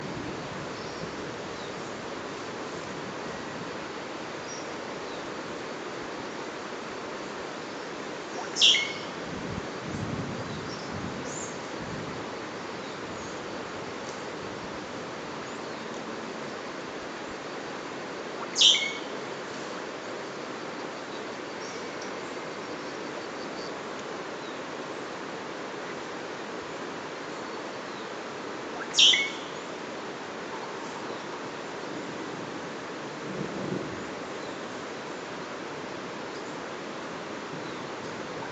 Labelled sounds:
Russet-backed Oropendola (Psarocolius angustifrons)
- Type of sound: song
- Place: Santa María, Boyacá, Colombia
- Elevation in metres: 850
- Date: 2016-04-22 15:00